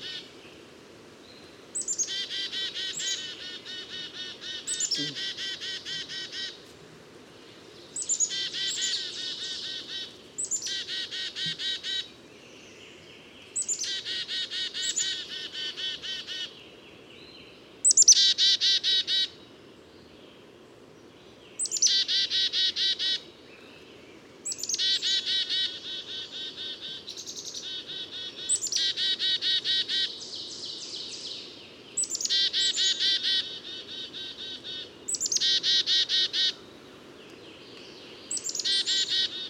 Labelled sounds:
Black-capped Chickadee (Poecile atricapillus)